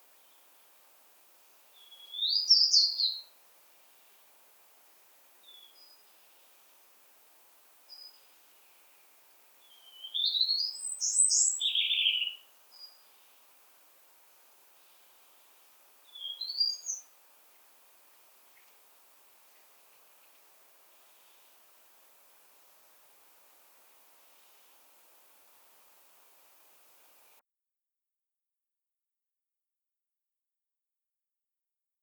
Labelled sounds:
European Robin (Erithacus rubecula)
- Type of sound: song